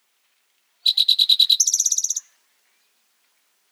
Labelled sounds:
Spotted Towhee (Pipilo maculatus)
- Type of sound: song
- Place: Boulder, Boulder County, Colorado, United States
- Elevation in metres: 1800
- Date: 2015-07-12 12:08